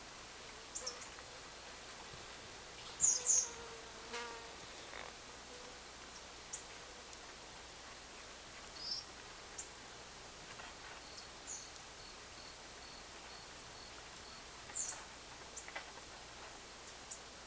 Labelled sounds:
Black-capped Tanager (Stilpnia heinei)
- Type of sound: call
- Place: Parque Regional Barbas-Bremen, Filandia, Quindio. Sector Bremen-La Popa, Colombia
- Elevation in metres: 1850
- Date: 2007-12-02 11:00
- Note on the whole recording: Ref: OHM11B 2647